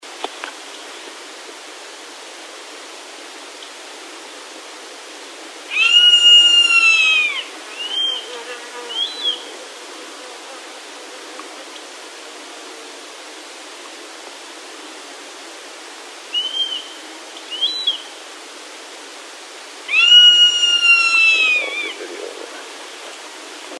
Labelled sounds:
Zone-tailed Hawk (Buteo albonotatus)
- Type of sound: call
- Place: Fort Davis, Jeff Davis County, Texas, United States
- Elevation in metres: 1800
- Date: 2015-08-15 13:00